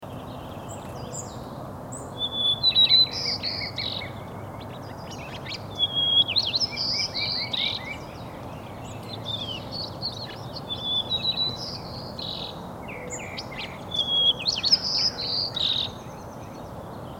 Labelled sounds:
White-crowned Sparrow (Zonotrichia leucophrys)
- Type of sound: song
- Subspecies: gambelii
- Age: adult
- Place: Sacramento, Sacramento County, California, United States
- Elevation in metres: 10
- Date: 2020-03-08 07:54
- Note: Two WCSPs perched nearby in small olive tree counter-singing